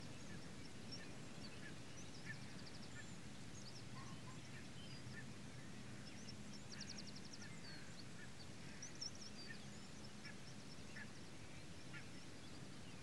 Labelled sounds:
Barnacle Goose (Branta leucopsis)
- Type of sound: flight call
- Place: Ballyvoge, Cork, County Cork, Ireland
- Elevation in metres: 50
- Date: 2022-06-04 04:52